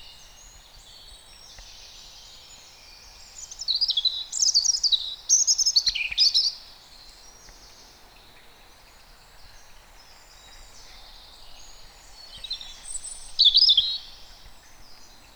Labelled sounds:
European Robin (Erithacus rubecula)
- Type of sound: song